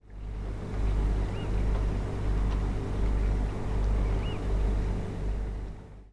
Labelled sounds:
Tawny Owl (Strix aluco)
- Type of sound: call, flight call, nocturnal flight call
- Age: adult
- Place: Arrondissement d'Orléans (near Chécy), Loiret, Centre-Val de Loire, France
- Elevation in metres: 110
- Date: 2024-04-08 01:30
- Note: Huîtier pie ou Chouette hulotte ?